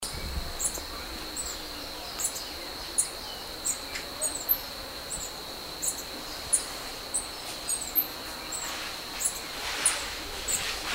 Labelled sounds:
African Dusky Flycatcher (Muscicapa adusta)
- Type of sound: song
- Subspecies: poensis
- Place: Mount Oku, Bamenda Highlands, Cameroon
- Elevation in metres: 2300
- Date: 2012-04-05
- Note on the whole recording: One of two birds seen here singing in the canopy